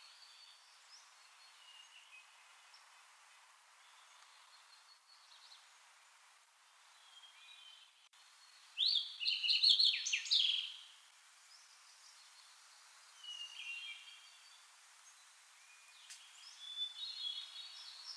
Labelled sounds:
Thick-billed Fox Sparrow (Passerella megarhyncha)
- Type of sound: song